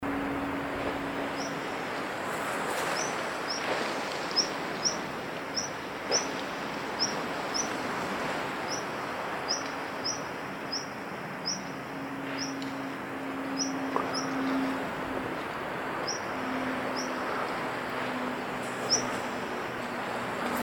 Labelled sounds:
Black Redstart (Phoenicurus ochruros)
- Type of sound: call
- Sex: female
- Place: Isle of Skye Quarry, Holmfirth, West Yorkshire, England, United Kingdom
- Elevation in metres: 440
- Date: 2018-10-20 09:00